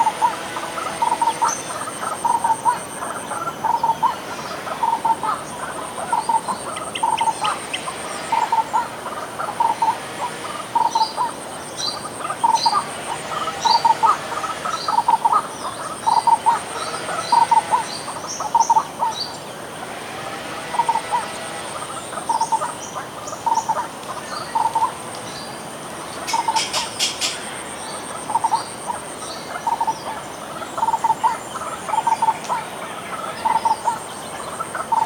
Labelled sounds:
White-breasted Waterhen (Amaurornis phoenicurus)
- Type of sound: call